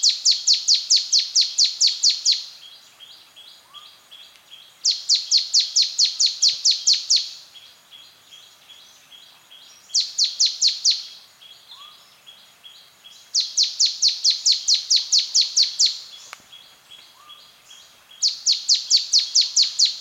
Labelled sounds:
Rufescent Prinia (Prinia rufescens)
- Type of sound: call